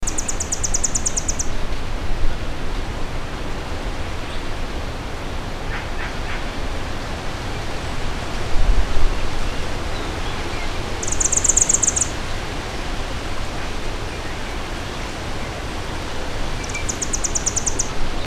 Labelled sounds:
Red Fody (Foudia madagascariensis)
- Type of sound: call
- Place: Antsiranana Urban, Antsiranana Province, Madagascar
- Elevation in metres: 1
- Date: 2020-08-19 07:30
- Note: Calling from mature coastal mangroves. Same individual as XC583894